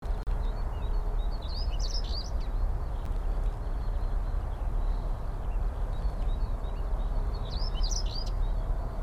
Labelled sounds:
European Stonechat (Saxicola rubicola)
- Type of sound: song
- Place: Dahme-Spreewald (near Heidesee), Brandenburg, Germany
- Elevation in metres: 30
- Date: 2014-04-17 07:15